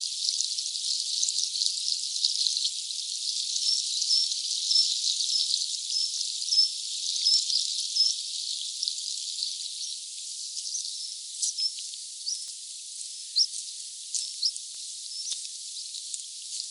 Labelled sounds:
Short-toed Treecreeper (Certhia brachydactyla)
- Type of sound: call
- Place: Augsburg, Lech km 47, 0--km 50, 4, Germany
- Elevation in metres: 500
- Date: 2013-11-22 08:30
- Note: in mixed forest -- from 0:03 - 0:09 call of Certhia brachydactyla